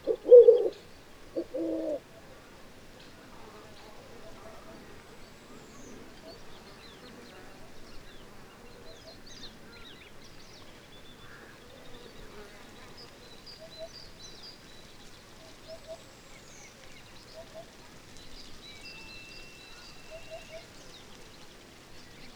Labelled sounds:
Yellow-eyed Pigeon (Columba eversmanni)